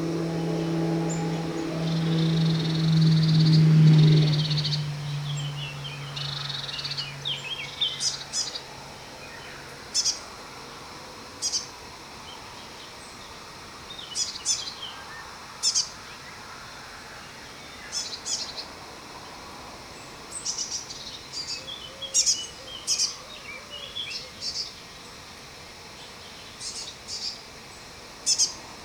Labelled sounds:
Eurasian Blue Tit (Cyanistes caeruleus)
- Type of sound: call